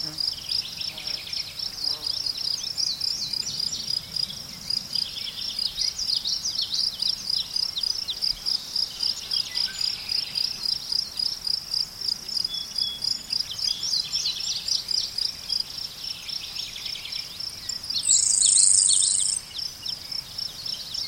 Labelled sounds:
Grasshopper Sparrow (Ammodramus savannarum)
- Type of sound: song